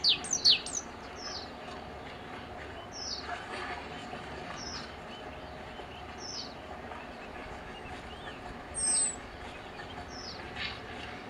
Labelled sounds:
Great Tit (Parus major)
- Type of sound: song